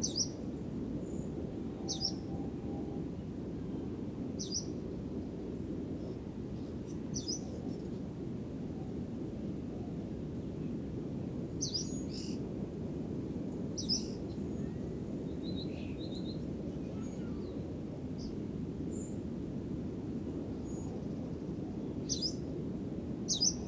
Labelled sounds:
Hume's Leaf Warbler (Phylloscopus humei)
- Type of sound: call